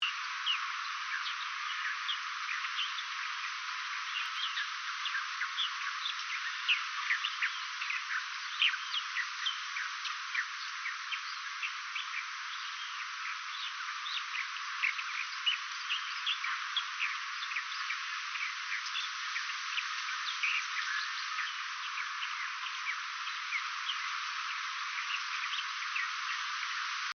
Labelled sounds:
Bahama Mockingbird (Mimus gundlachii)
- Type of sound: song
- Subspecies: gundlachii
- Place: Parque Nacional de Cayo Guillermo, Ciego de Ávila, Cuba
- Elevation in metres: 10
- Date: 2014-12-24 09:30
- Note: Recorded alongside road to Playa Pilar. Bird in mixed palm and deciduous shrub on sandy soils; despite wind, perched up in top of vegetation and was clearly visible from the road for several minutes, though didn't sing for all that time. Came into recording being played. Recording filtered in attempt to remove very high and low frequency background noise (primarily sea and wind noise)